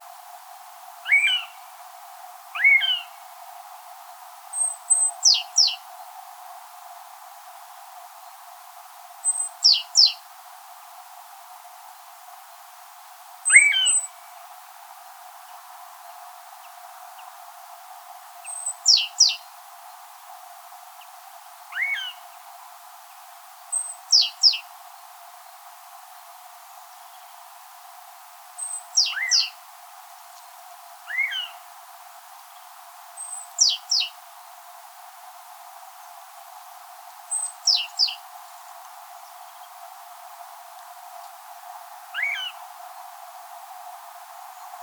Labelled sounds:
Eurasian Jay (Garrulus glandarius)
- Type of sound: mimicking goshawk
- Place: Augsburg, Siebentischwald, (Maglaue), Germany
- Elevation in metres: 490
- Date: 2013-03-08 11:00
- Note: Bird was in mixed forest by a little heath -- same bird as XC124131 --- In Deutsch wird Es Genannt: "Der Eichelhäher Spöttert"!!!